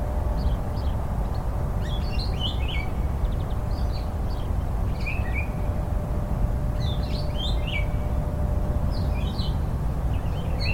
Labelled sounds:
Eurasian Golden Oriole (Oriolus oriolus)
- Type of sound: song